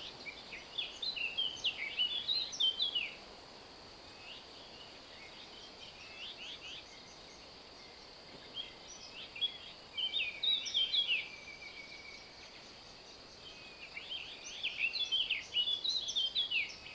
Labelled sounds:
Common Whitethroat (Curruca communis)